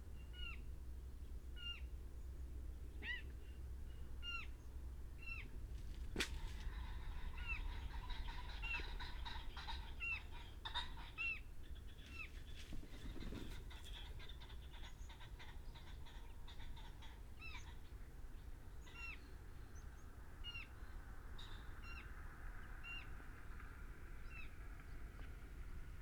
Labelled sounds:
Common Pheasant (Phasianus colchicus)
- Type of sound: call
- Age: juvenile
- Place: Ryedale District (near West Lutton), North Yorkshire, England, United Kingdom
- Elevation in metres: 100
- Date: 2020-10-11 07:41
- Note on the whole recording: Roe deer call ... dpa 4060s in parabolic to MixPre3 ... not edited ... background noise ... young deer lost ... separated .? from adult